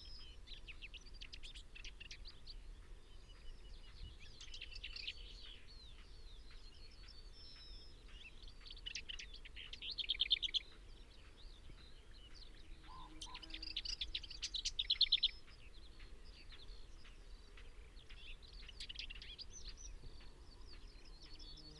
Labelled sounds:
Lesser Whitethroat (Curruca curruca)
- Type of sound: song